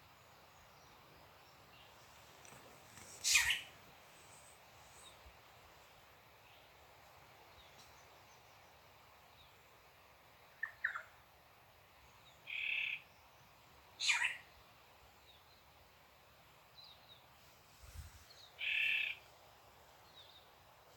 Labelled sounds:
Green Oriole (Oriolus flavocinctus)